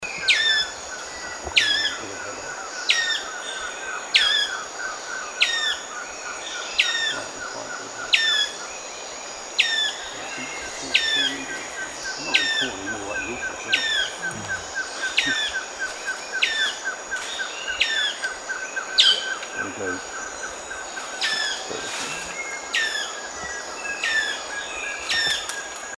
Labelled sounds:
Tawny-winged Woodcreeper (Dendrocincla anabatina)
- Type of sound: call
- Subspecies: saturata
- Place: Bosque del Rio Tigre Lodge, Osa Peninsula, Costa Rica
- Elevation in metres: 130
- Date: 2014-01-22 10:30